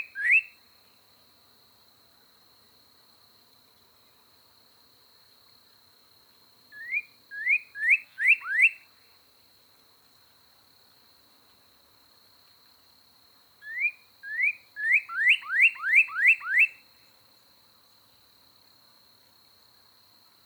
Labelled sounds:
Northern Cardinal (Cardinalis cardinalis)